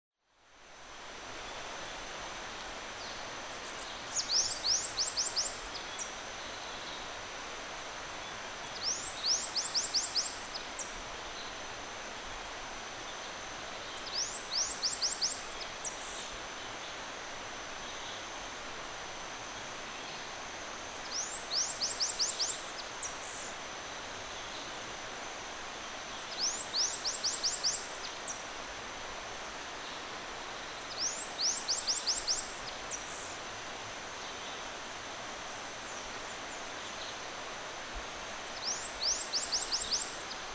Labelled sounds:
Bananaquit (Coereba flaveola)
- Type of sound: song
- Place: Presidente Figueiredo, AM. Iracema Falls Hotel, Brazil
- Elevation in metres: 140
- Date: 2014-07-19 08:00